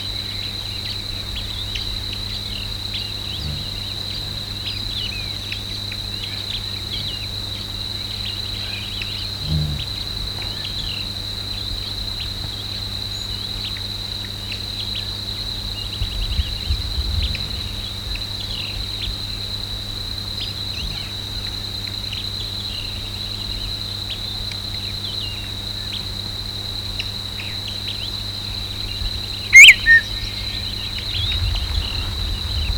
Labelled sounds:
Huayco Tinamou (Rhynchotus maculicollis)
- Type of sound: song